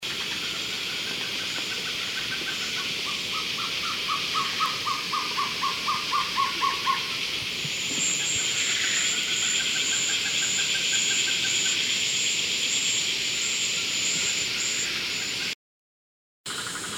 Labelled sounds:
Blue-crowned Trogon (Trogon curucui)
- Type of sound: duet
- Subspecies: peruvianus
- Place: Sucumbíos: 'La Selva Jungle Lodge', n bank Río Napo, Ecuador
- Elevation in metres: 230
- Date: 1992-09-09 8:15